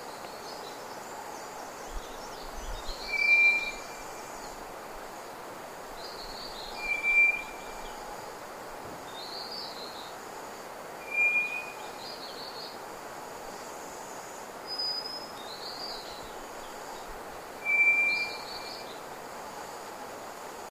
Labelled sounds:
White's Thrush (Zoothera aurea)
- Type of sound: song